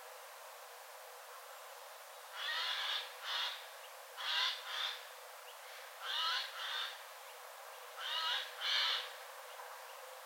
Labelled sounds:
Eurasian Jay (Garrulus glandarius)
- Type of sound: call